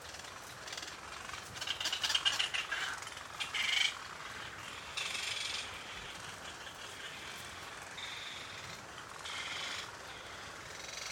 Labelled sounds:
Black Noddy (Anous minutus)
- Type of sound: call